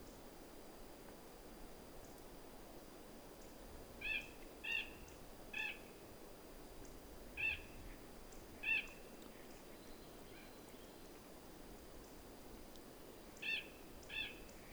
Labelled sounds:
White-breasted Nuthatch (Sitta carolinensis)
- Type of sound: call